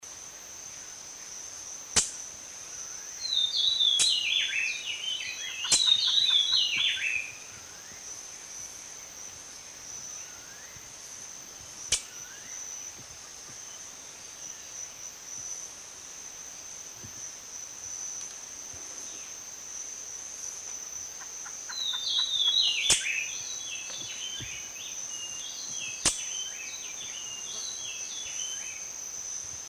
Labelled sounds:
Orange-billed Sparrow (Arremon aurantiirostris)
- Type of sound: call
- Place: Cockscomb Basin Jaguar Preserve, Dangriga Prov., Belize
- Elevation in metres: 70
- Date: 1994-03-14
- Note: Calls (sound a little 'fuzzy'... probably because gain was set too high when recording)